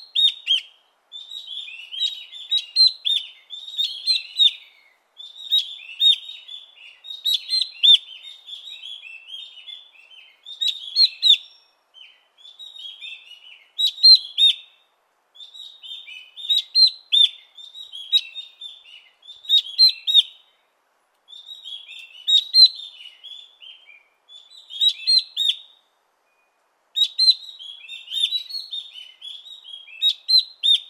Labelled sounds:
Mountain Wren-Babbler (Gypsophila crassa)
- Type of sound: song